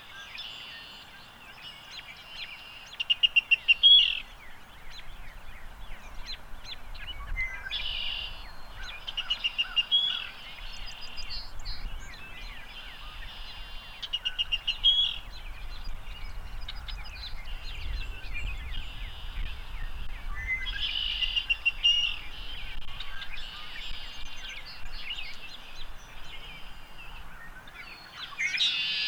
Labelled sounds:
Virginia Rail (Rallus limicola)
- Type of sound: call